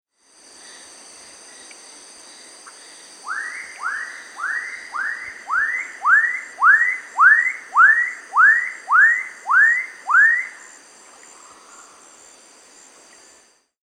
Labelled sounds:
Black-capped Donacobius (Donacobius atricapilla)
- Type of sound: song
- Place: Cumaceba lodge, Loreto, Peru
- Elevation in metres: 100
- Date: 2010-07-28 17:30